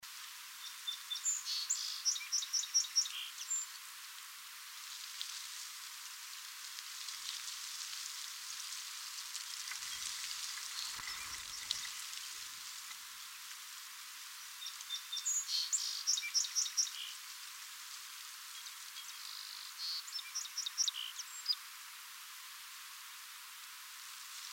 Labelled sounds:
Song Sparrow (Melospiza melodia)
- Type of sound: song
- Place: Glen Haven, Leelanau County, Michigan, United States
- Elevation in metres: 180
- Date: 2016-05-30 12:00